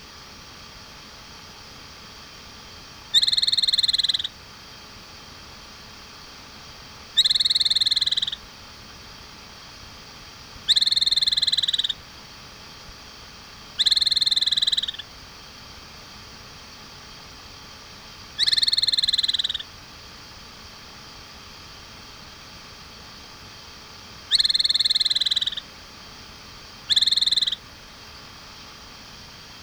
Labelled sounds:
Merida Tapaculo (Scytalopus meridanus)
- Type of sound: song